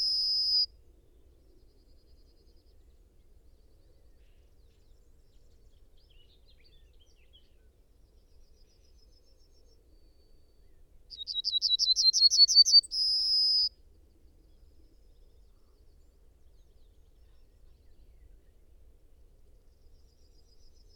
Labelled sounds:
Yellowhammer (Emberiza citrinella)
- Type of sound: song